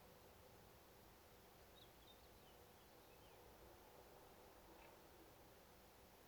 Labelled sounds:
Eurasian Blackcap (Sylvia atricapilla)
- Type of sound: nocturnal flight call
- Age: adult
- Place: Great Britain (near Ashton-in-Makerfield), Greater Manchester, England, United Kingdom
- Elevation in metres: 50
- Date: 2021-04-25 02:26
- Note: faint recording of nocturnal flight call / song from unattended Olympus LS-P4 in suburban garden